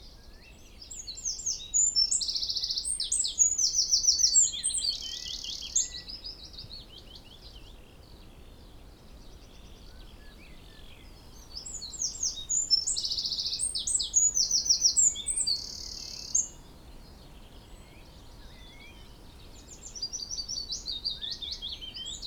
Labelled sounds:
Willow Warbler (Phylloscopus trochilus)
- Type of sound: song